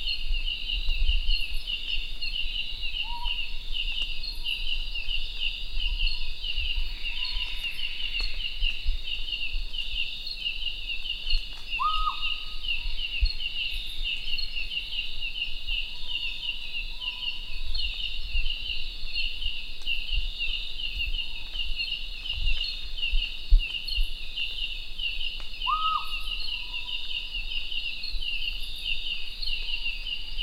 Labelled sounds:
Rinjani Scops Owl (Otus jolandae)
- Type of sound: song